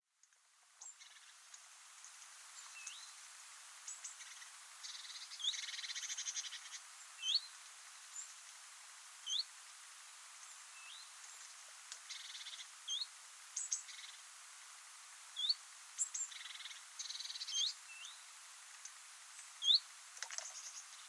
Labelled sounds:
Willow Warbler (Phylloscopus trochilus)
- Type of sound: call
- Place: Landsort, Nynäshamn Municipality, Stockholms län, Sweden
- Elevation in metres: 10
- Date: 2021-09-11 07:30